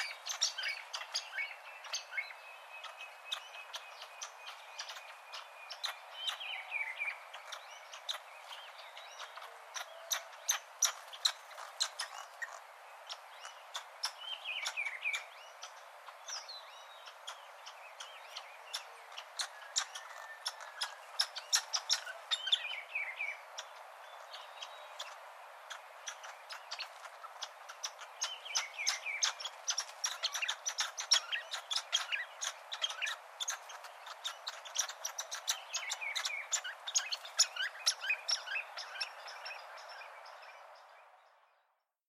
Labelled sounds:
Groove-billed Ani (Crotophaga sulcirostris)
- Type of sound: call